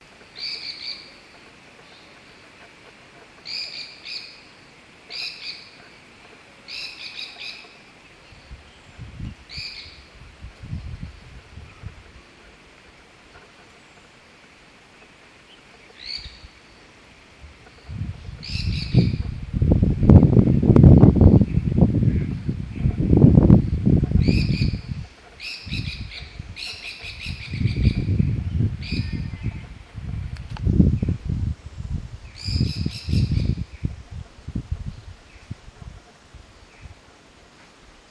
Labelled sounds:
White-eared Barbet (Stactolaema leucotis)
- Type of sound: call
- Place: Mandegee farm, oloitoktok, Kenya
- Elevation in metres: 1500
- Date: 2020-12-27
- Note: recorded in riverine woodlands